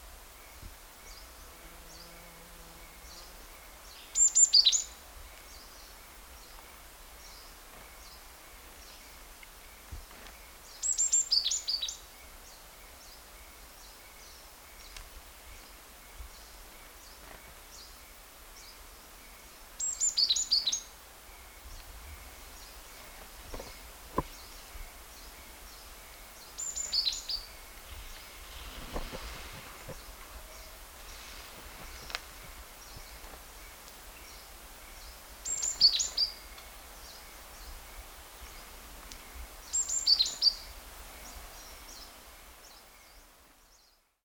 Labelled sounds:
Japanese Tit (Parus minor)
- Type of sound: song